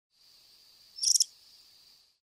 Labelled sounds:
Black Jacobin (Florisuga fusca)
- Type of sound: call
- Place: Parque Nacional Itatiaia (Hotel Simon), Rio de Janeiro, Brazil
- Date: 2004-02-23